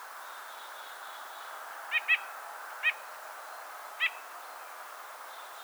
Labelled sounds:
White-breasted Nuthatch (Sitta carolinensis)
- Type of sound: song
- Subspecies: nelsoni
- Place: Main St & Spruce St (near Louisville), Boulder County, Colorado, United States
- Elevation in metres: 1600
- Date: 2016-10-09 07:38
- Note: This is a cut from XC337748. Although these notes resemble call notes of nominate carolinensis, they are better thought of as isolated song elements (from subspecies nelsoni). See comments under XC337748